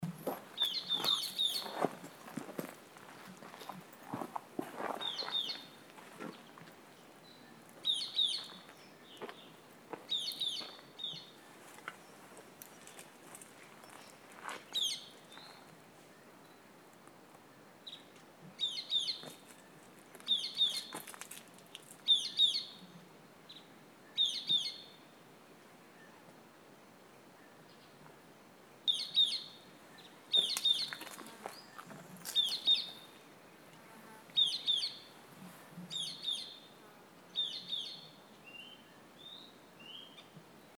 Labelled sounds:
Sultan Tit (Melanochlora sultanea)
- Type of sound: call
- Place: Yingjiang, Hornbill Valley, Yunnan Sheng, China
- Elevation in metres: 700
- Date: 2017-01-02 16:30